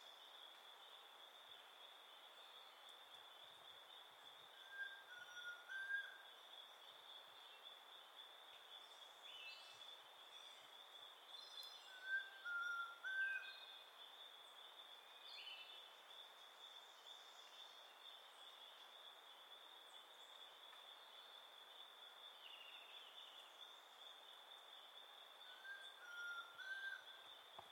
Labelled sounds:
Chestnut-crowned Antpitta (Grallaria ruficapilla)
- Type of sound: song